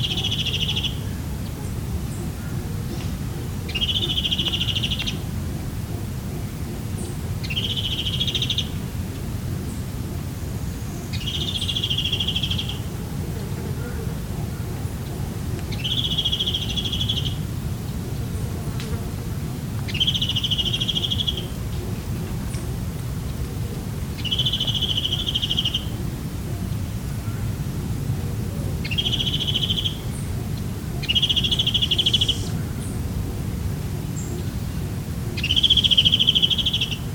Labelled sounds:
Trilling Gnatwren (Ramphocaenus melanurus)
- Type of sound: song